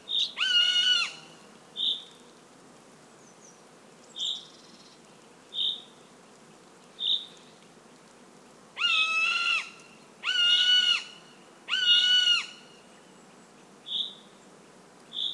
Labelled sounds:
Common Buzzard (Buteo buteo)
- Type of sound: begging call